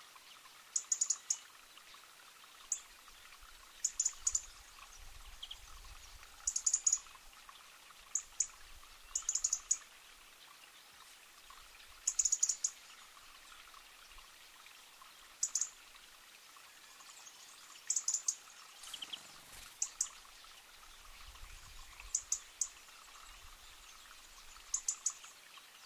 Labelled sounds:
European Robin (Erithacus rubecula)
- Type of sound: call